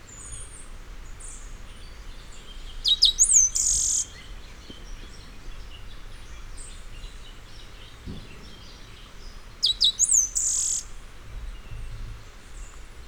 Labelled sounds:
Spotted Towhee (Pipilo maculatus)
- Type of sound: song